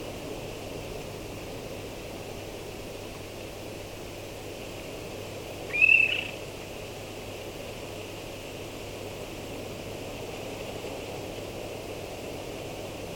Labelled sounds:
Water Rail (Rallus aquaticus)
- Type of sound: nocturnal flight call
- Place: Guernsey, St Pierre Du Bois, France
- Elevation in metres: 80
- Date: 2021-09-10 04:38
- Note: Hello, grateful for assistance: Very poor visibility at time of recording. Recording site is Guernsey, 50 km off coast of France. Only other bird heard during the night was a redshank. So quiet night for passage Thanks